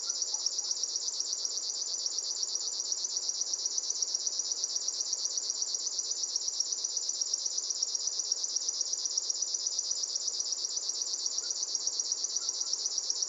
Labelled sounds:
River Warbler (Locustella fluviatilis)
- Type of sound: song